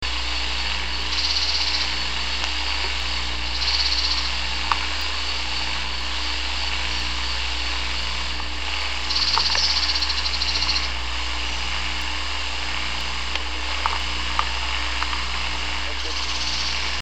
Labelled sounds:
Silvery-flanked Antwren (Myrmotherula luctuosa)
- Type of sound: alarm call
- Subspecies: luctuosa
- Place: Parque Dois Irmãos, Recife, Pernambuco, Brazil
- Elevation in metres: 0
- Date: 2005-01-15 8:00